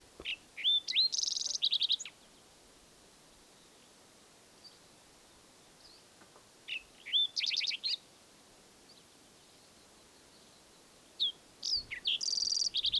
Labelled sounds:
Green-tailed Towhee (Pipilo chlorurus)
- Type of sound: song
- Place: Bear Canyon, Pryor Mountains, Carbon County, Montana, United States
- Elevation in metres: 1600
- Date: 2017-05-20 11:09